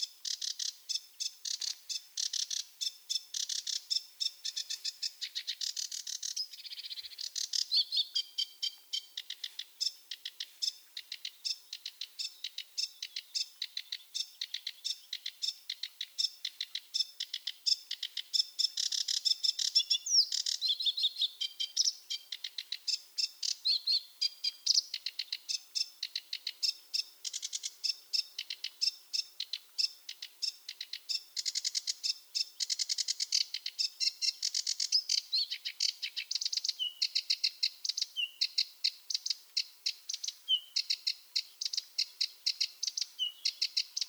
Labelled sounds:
Sedge Warbler (Acrocephalus schoenobaenus)
- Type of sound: song